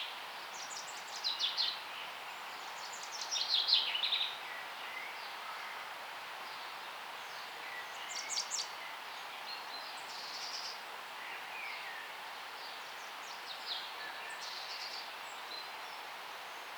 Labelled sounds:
Great Tit (Parus major)